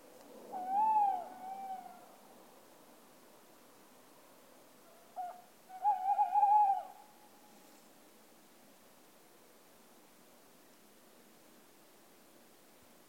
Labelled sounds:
Tawny Owl (Strix aluco)
- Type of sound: song
- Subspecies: aluco
- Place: Massif des Alpilles, environs de la Caume, Provence-Alpes-Côte d'Azur, France
- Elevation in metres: 380
- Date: 2023-01-02 18:00
- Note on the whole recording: Chorus of three birds